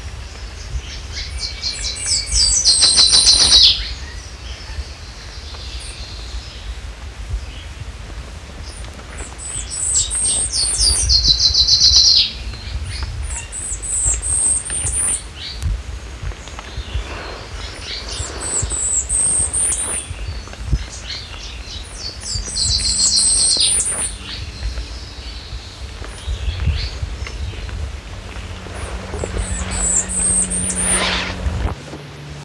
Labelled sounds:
Tanager Finch (Oreothraupis arremonops)
- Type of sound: song